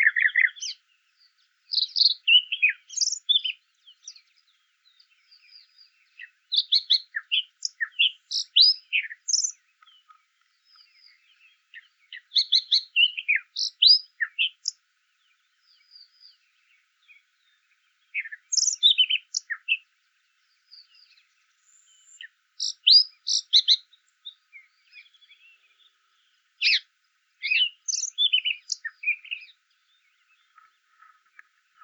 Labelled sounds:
White-throated Robin-Chat (Cossypha humeralis)
- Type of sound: song